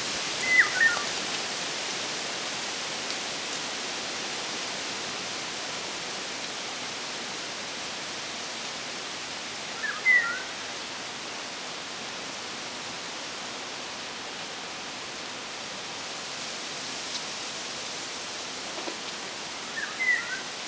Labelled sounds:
Eurasian Golden Oriole (Oriolus oriolus)
- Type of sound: song